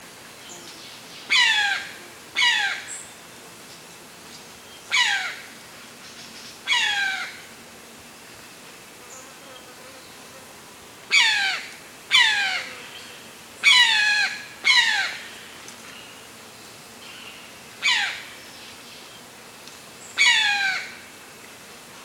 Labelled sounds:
Brown Jay (Psilorhinus morio)
- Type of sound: call
- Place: Uxpanapa road, Vera Cruz, Mexico
- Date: 2001-03-18 10:30
- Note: ID certainty 100%. (Archiv. tape 124 side A track 50 seq. B)